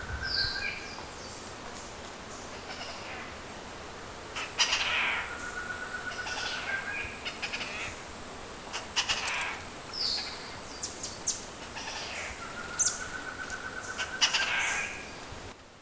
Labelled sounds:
Squirrel Cuckoo (Piaya cayana)
- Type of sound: song